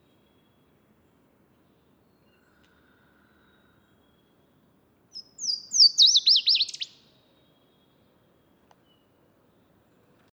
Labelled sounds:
Louisiana Waterthrush (Parkesia motacilla)
- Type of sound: song